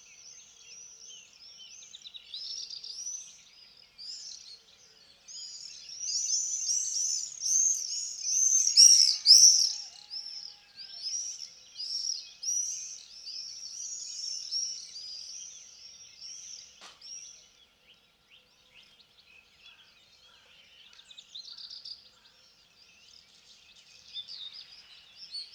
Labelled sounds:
Common Swift (Apus apus)
- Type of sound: flight call